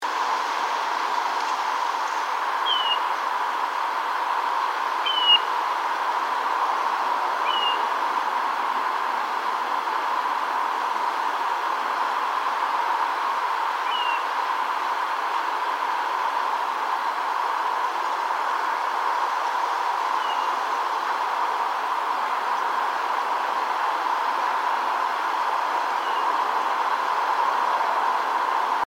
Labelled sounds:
European Golden Plover (Pluvialis apricaria)
- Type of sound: nocturnal flight call
- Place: Great Britain (near Hexham), Northumberland, England, United Kingdom
- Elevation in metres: 150
- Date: 2021-11-20 18:30
- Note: Nocmig recording from garden. Telinga stereo mk2 + parabola. Zoom f4. Audition 1000 hpf slight hiss reduction. -6dB normalisation. Sounds like a wader I should be familiar with? EDIT - Golden Plover